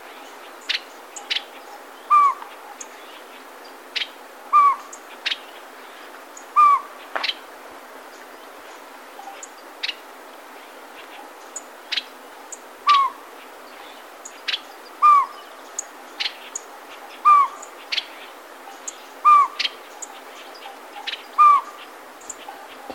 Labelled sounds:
Baja Pygmy Owl (Glaucidium hoskinsii)
- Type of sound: song